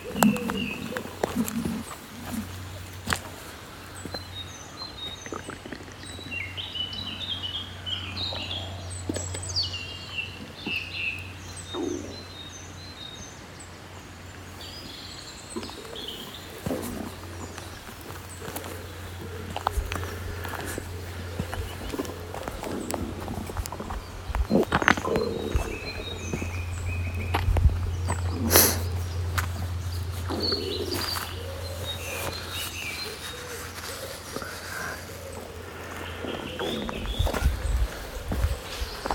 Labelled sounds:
Goldcrest (Regulus regulus)
- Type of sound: song